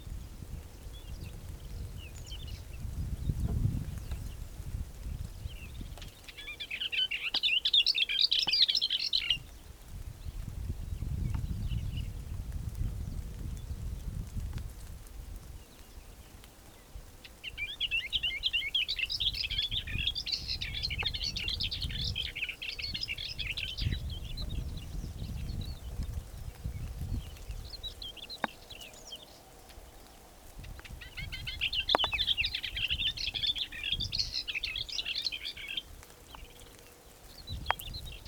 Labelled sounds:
Booted Warbler (Iduna caligata)
- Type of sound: song